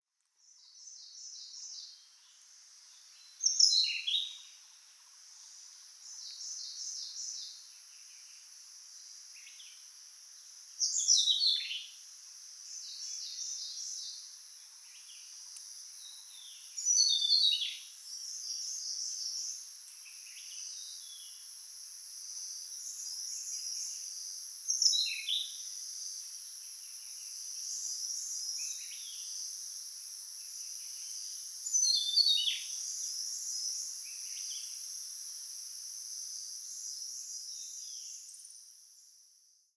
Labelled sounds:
Hill Blue Flycatcher (Cyornis whitei)
- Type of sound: song
- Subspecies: whitei
- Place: Doi Suthep-Pui NP, Thailand
- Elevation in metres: 1600
- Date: 2022-04-09 08:00